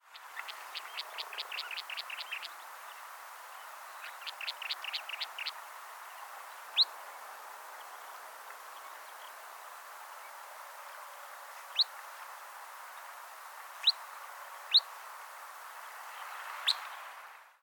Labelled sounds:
Wrybill (Anarhynchus frontalis)
- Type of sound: call, song
- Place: Mount Cook, Mackenzie District, Canterbury, New Zealand
- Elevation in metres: 550
- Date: 2017-11-11 08:00